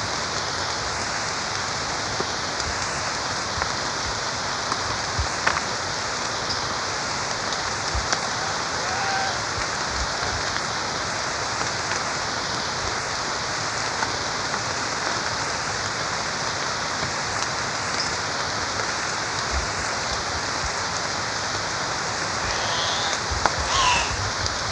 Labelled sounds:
Andean Cock-of-the-rock (Rupicola peruvianus)
- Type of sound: song